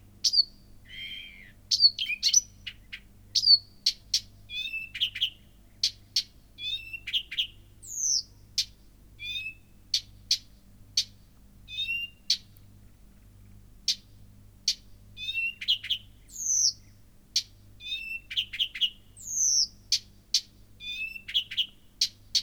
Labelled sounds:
Blyth's Reed Warbler (Acrocephalus dumetorum)